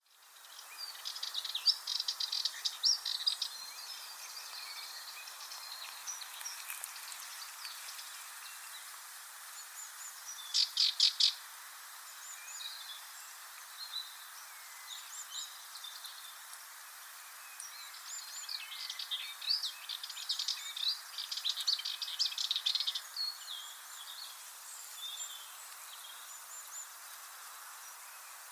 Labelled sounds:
Sardinian Warbler (Curruca melanocephala)
- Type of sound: call, song
- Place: Estuário do Âncora, Caminha, Viana do Castelo, Portugal
- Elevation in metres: 0
- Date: 2022-03-26 11:21